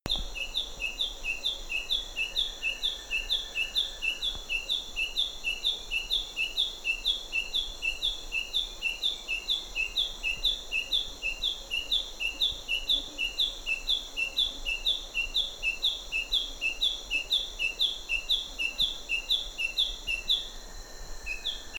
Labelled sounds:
Little Spiderhunter (Arachnothera longirostra)
- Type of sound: song
- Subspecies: buettikoferi
- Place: Sarawak; Sri Aman Division, Batang Ai National Park, Lubang Baya field station, Malaysia
- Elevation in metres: 150
- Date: 2017-09-29 08:23